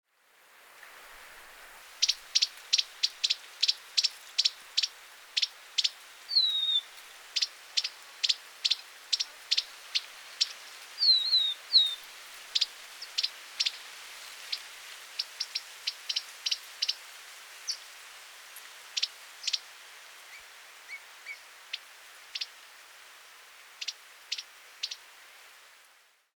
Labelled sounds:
African Firefinch (Lagonosticta rubricata)
- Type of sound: call
- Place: Mutinondo Wilderness area, Northern Province, Zambia
- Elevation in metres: 1500
- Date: 2021-08-01